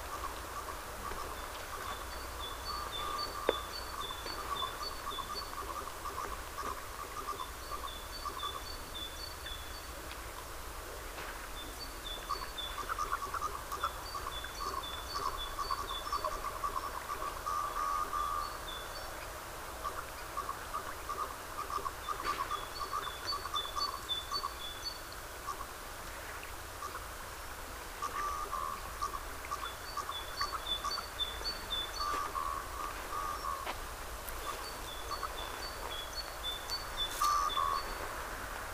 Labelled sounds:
Common Merganser (Mergus merganser)